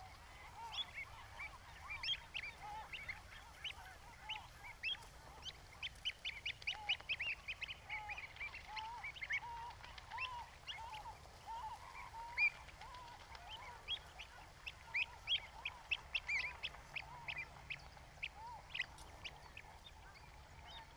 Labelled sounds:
Pied Avocet (Recurvirostra avosetta)
- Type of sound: call
- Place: Baix Ebre (near Riumar), Tarragona, Catalunya, Spain
- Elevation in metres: 0
- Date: 2024-02-18 09:00